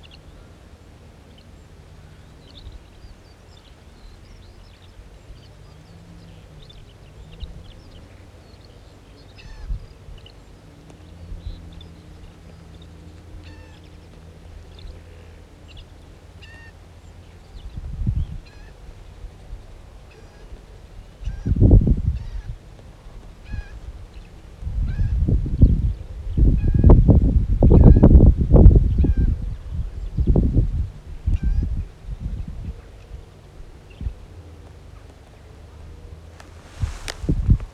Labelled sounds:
Great Grey Shrike (Lanius excubitor)
- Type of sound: song
- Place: Strängnäs Municipality, Södermanlands län, Sweden
- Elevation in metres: 20
- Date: 2021-02-28 08:10